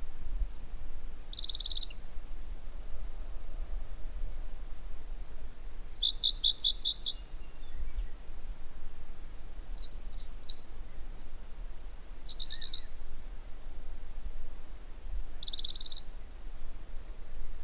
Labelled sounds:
Rock Wren (Salpinctes obsoletus)
- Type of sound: song